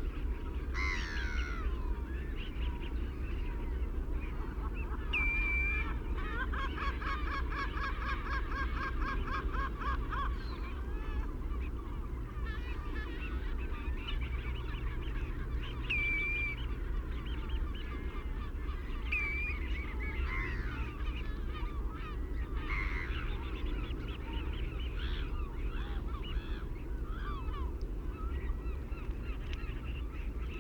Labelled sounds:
Black-headed Gull (Chroicocephalus ridibundus)